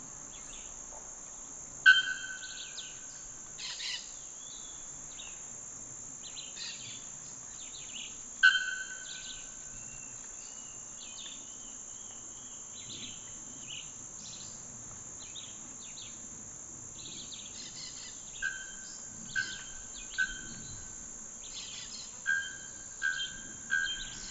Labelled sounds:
Bare-throated Bellbird (Procnias nudicollis)
- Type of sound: call, song
- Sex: male
- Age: adult
- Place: São Francisco do Sul, Santa Catarina, Brazil
- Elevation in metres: 200
- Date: 2020-01-14 10:54